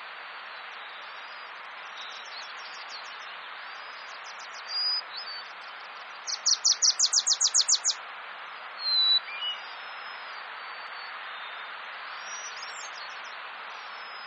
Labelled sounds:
Wilson's Warbler (Cardellina pusilla)
- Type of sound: song